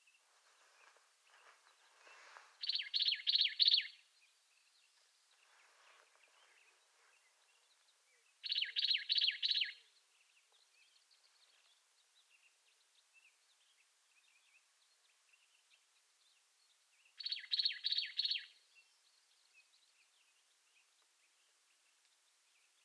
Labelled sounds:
Juniper Titmouse (Baeolophus ridgwayi)